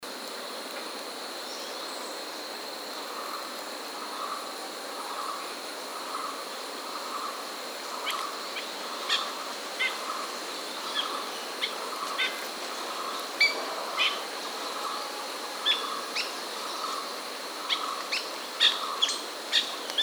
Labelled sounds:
Ashy Drongo (Dicrurus leucophaeus)
- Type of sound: call
- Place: east of Ho Tuyen Lam Lake, Dalat Plateau, Lam Ha District, Lâm Đồng, Vietnam
- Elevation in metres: 1500
- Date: 2014-03-04 15:12
- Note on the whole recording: One of the pair on XC175748, XC175749